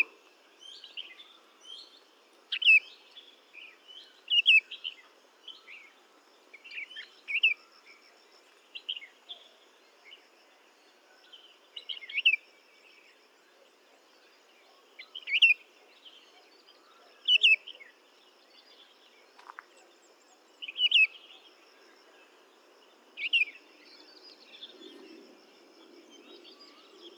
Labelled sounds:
Sooty-headed Bulbul (Pycnonotus aurigaster)